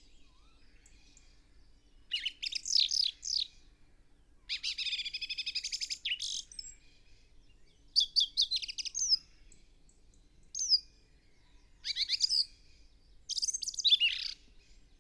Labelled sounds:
Song Thrush (Turdus philomelos)
- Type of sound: song